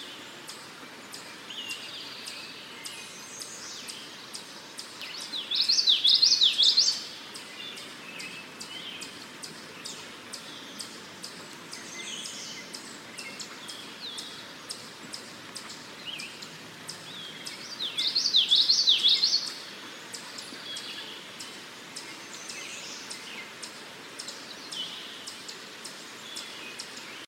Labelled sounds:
Common Yellowthroat (Geothlypis trichas)